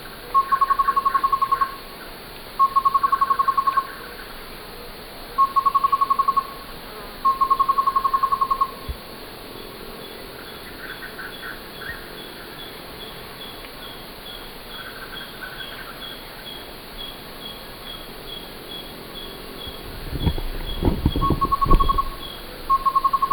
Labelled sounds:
Yellow-rumped Tinkerbird (Pogoniulus bilineatus)
- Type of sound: song